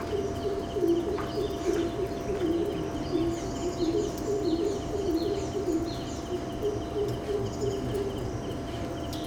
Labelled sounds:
Greater Coucal (Centropus sinensis)
- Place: Gangawatakorale (near Kandy), Kandy, Central Province, Sri Lanka
- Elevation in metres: 600
- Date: 2023-10-15 12:30